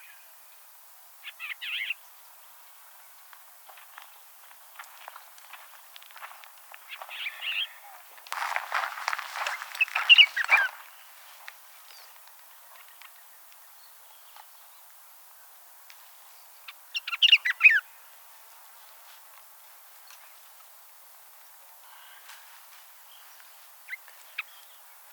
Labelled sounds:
Somali Bulbul (Pycnonotus somaliensis)
- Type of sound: song